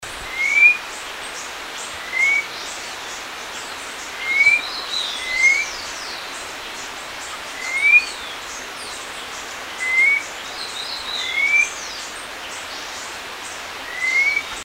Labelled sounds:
Ruddy-capped Nightingale-Thrush (Catharus frantzii)
- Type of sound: call
- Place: Sevegre Lodge, San Gerardo de Dota, Costa Rica
- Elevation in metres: 2200
- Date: 2014-01-21 07:00